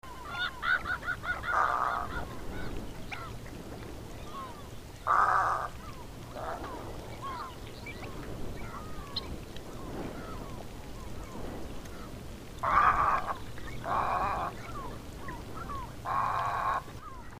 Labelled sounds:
Little Egret (Egretta garzetta)
- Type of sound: call
- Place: salinas de bonanza, sanlúcar de barrameda, cádiz, andalucía, Spain
- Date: 2016-06-18